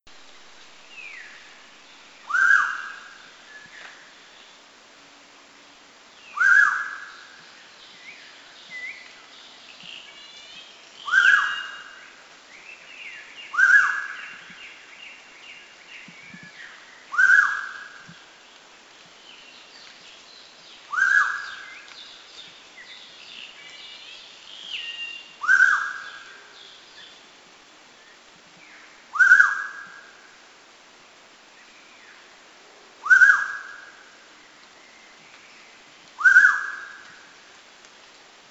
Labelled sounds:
Asian Koel (Eudynamys scolopaceus)
- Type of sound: song
- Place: Subic Bay, Morong, Bataan, Central Luzon, Philippines
- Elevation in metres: 100
- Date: 2010-02-10 10:00